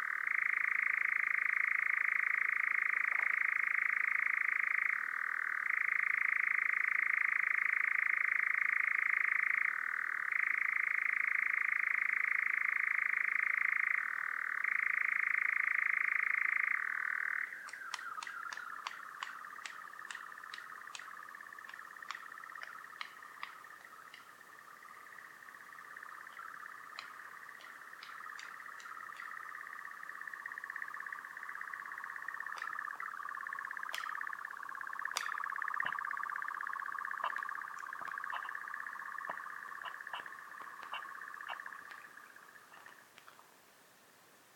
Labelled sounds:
European Nightjar (Caprimulgus europaeus)
- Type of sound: song